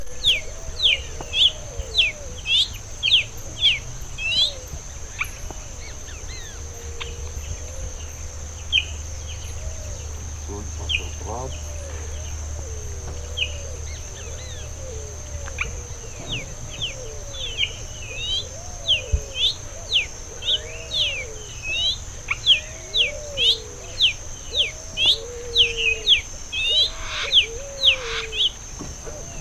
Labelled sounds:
Red-capped Cardinal (Paroaria gularis)
- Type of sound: song
- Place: Manaus, Amazonas, Brazil
- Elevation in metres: 10
- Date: 2016-10-19 07:30